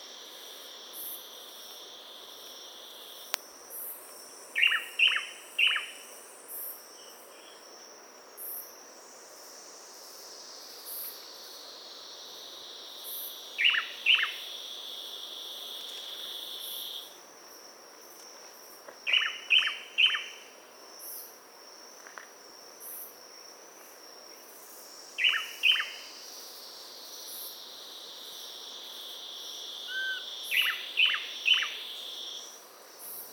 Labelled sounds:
Blue Manakin (Chiroxiphia caudata)
- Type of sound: song